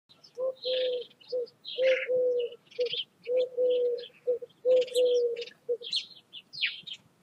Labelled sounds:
Eurasian Collared Dove (Streptopelia decaocto)
- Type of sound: song
- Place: Oder-Spree (near Tauche), Brandenburg, Germany
- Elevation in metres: 60
- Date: 2015-08-08 06:50